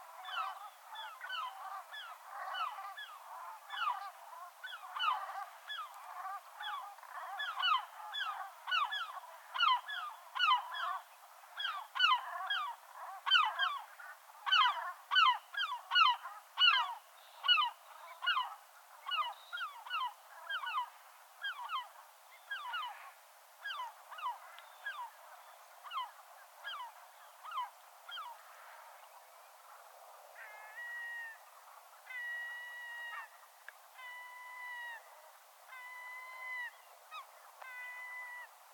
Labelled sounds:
European Herring Gull (Larus argentatus)